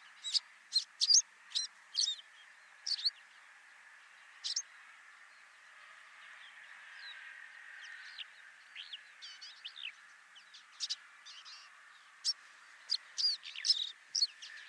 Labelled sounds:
Rufous-necked Snowfinch (Pyrgilauda ruficollis)
- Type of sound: song